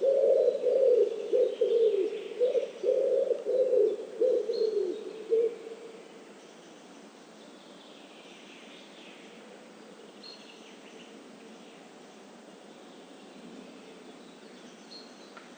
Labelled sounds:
Common Wood Pigeon (Columba palumbus)
- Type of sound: song